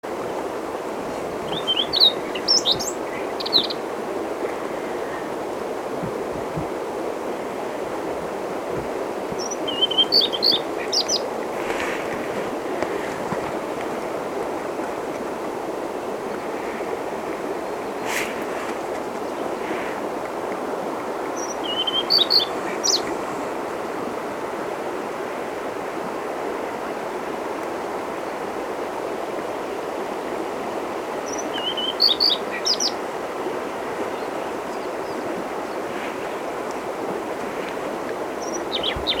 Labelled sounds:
Siberian Rubythroat (Calliope calliope)
- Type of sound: song
- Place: Momskiy Natsional'nyy Ulus, Sakha Republic, Russian Federation
- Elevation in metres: 460
- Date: 2021-06-11 20:30